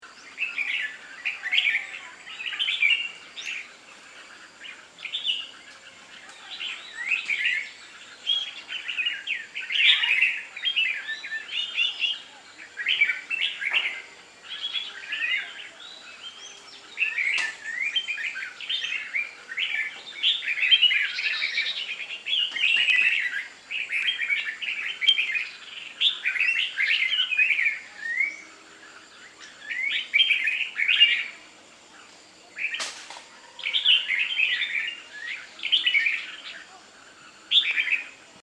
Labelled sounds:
Red-whiskered Bulbul (Pycnonotus jocosus)
- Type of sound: song
- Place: Cuc Phuong, Vietnam